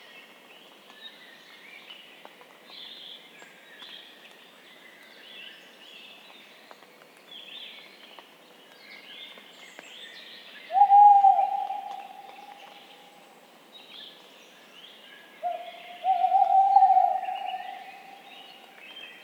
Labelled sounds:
Tawny Owl (Strix aluco)
- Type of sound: song